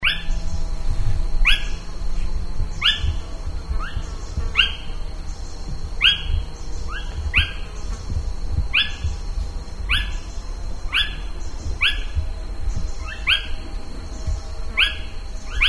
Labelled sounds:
Blackish Tapaculo (Scytalopus latrans)
- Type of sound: song
- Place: San Bernardo (Cundinamarca), Colombia
- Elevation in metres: 2500
- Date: 2008-08-03